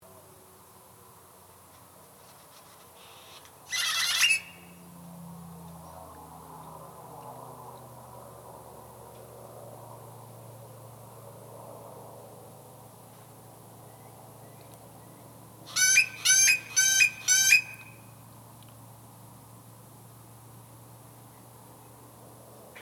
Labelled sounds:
Great-tailed Grackle (Quiscalus mexicanus)
- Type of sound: song
- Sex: male
- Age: adult
- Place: Lake Havasu City, Mohave County, Arizona, United States
- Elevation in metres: 240
- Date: 2021-03-06 10:00
- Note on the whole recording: About 10m away in suburban neighborhood